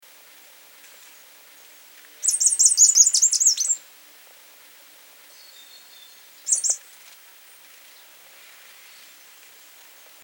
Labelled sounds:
Slaty Flowerpiercer (Diglossa plumbea)
- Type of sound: song
- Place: Volcan Irazu National Park, Costa Rica
- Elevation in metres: 3400
- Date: 2016-12-05 08:34